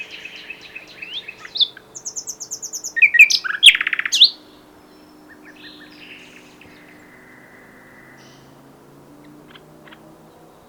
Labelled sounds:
Common Nightingale (Luscinia megarhynchos)
- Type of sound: song